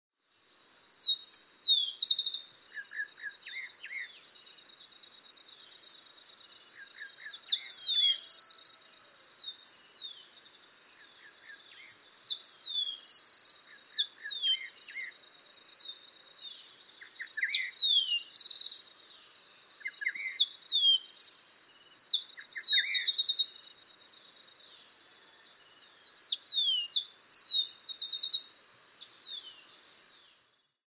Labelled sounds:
Rufous-collared Sparrow (Zonotrichia capensis)
- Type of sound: song
- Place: El Encanto Lodge, Palestina, Huila, Colombia
- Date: 2021-11-17 05:15